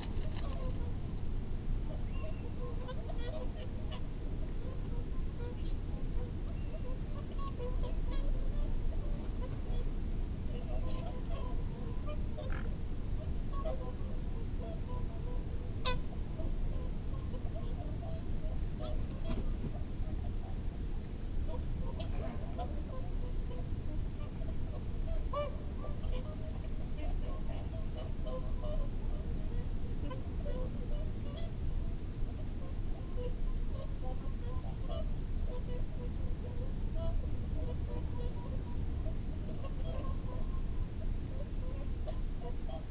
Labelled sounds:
Whooper Swan (Cygnus cygnus)